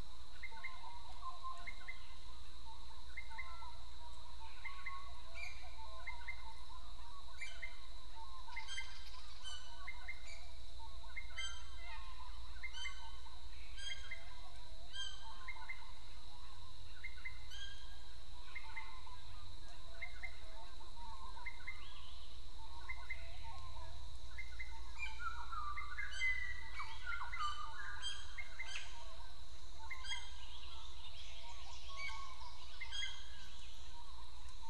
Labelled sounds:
Silver-crowned Friarbird (Philemon argenticeps)
- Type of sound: call